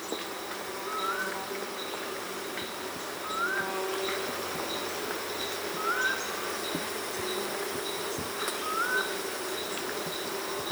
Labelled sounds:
White-faced Nunbird (Hapaloptila castanea)
- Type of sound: call
- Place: ECOAN Lodge, Abra Patricia, Peru
- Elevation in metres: 2300
- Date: 2022-11-14 15:30